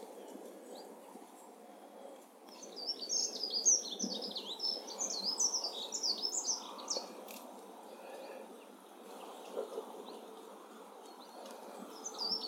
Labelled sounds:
Dunnock (Prunella modularis)
- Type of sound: song